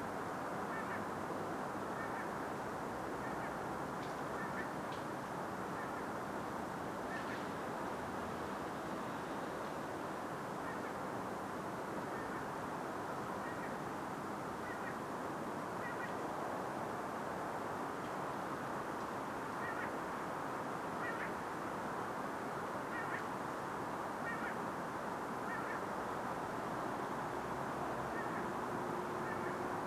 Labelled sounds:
Common Quail (Coturnix coturnix)